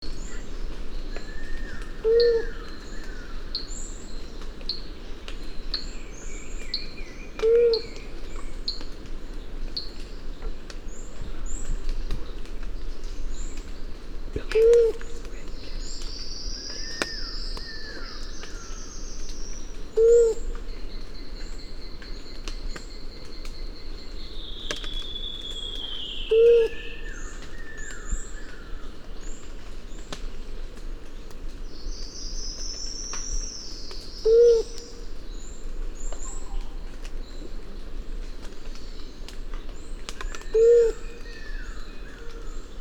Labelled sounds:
Scaly Ground Roller (Geobiastes squamiger)
- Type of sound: song
- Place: Moramanga, Toamasina, Madagascar
- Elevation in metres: 950
- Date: 2010-11-20 09:00